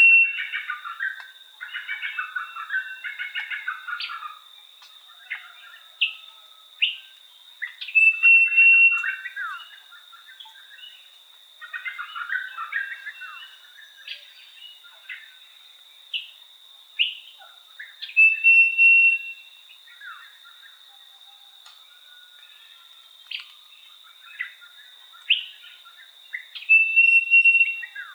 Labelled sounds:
Scaly-breasted Illadopsis (Illadopsis albipectus)